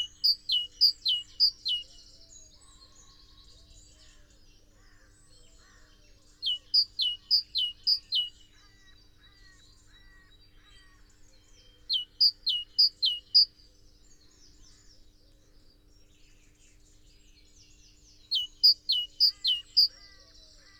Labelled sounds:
Great Tit (Parus major)